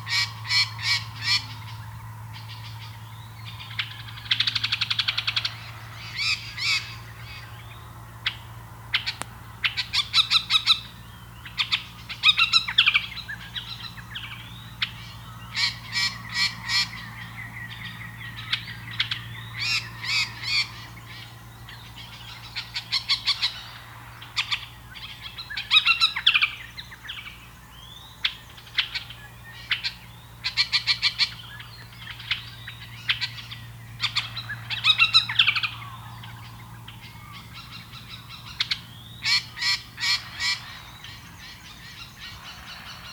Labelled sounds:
Purple-gaped Honeyeater (Lichenostomus cratitius)